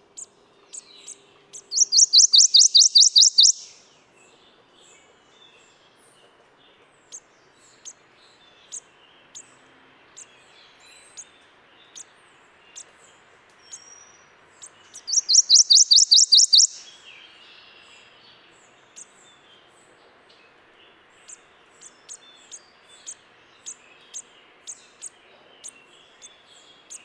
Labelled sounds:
Prothonotary Warbler (Protonotaria citrea)